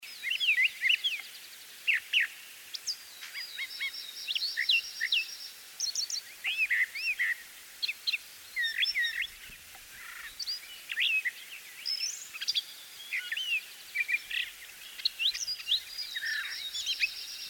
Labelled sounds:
Brown Thrasher (Toxostoma rufum)
- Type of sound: song
- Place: Stony Creek Metropark, Macomb County, Michigan, United States
- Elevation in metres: 240
- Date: 2016-04-19 11:00